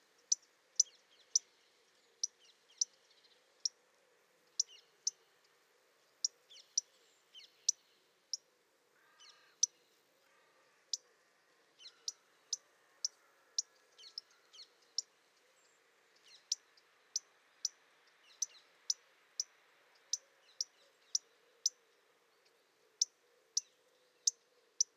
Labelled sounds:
Common Grasshopper Warbler (Locustella naevia)
- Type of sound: "pik", call, flight call
- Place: Gif-sur-Yvette, Essonne, Île-de-France, France
- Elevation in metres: 70
- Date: 2020-07-26 06:00